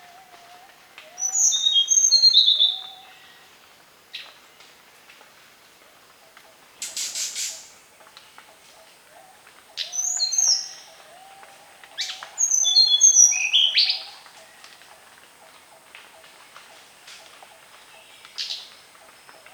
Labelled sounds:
Indochinese Blue Flycatcher (Cyornis sumatrensis)